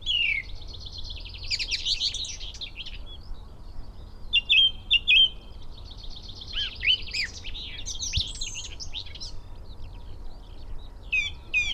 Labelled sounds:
Song Thrush (Turdus philomelos)
- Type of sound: song